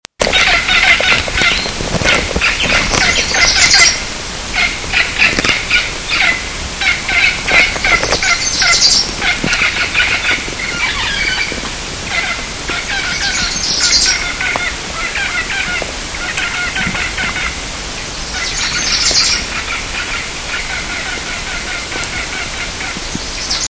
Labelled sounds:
Scaly-naped Amazon (Amazona mercenarius)
- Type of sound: Flight call
- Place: Lepipuerto, Serrania de los Yariguies, Colombia
- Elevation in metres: 2900
- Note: Ref: Donegan TM, Avendaño JE, Briceño ER & Huertas BC. 2007. Bird range extensions with taxonomic and ecological notes from Serranía de los Yariguíes, Colombias new National Park. Bulletin of the British Ornithologists' Club 127(3): 172-213